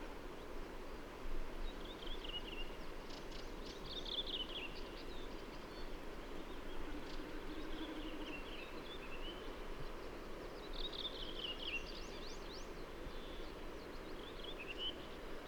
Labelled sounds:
Common Snipe (Gallinago gallinago)